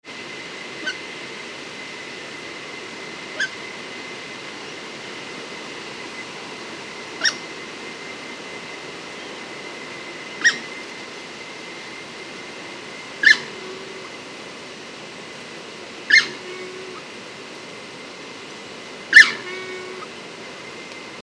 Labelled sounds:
Australasian Swamphen (Porphyrio melanotus)
- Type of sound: call
- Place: Hasties Swamp NP, Atherton Tableland Qld, Australia
- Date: 2011-12-22 13:07